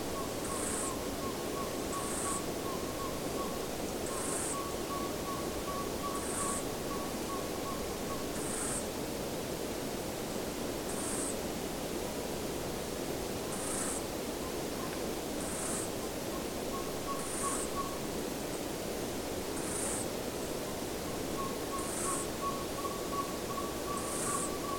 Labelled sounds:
Northern Saw-whet Owl (Aegolius acadicus)